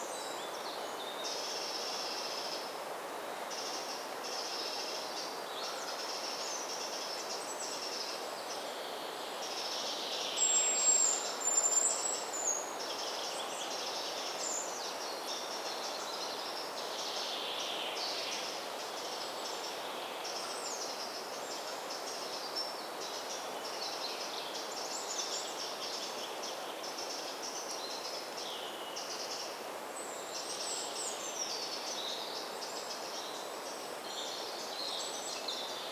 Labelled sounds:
Hazel Grouse (Tetrastes bonasia)
- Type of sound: song
- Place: Tõlliste, Valga Rural Municipality, Valga maakond, Estonia
- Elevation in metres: 70
- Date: 2024-04-01 14:00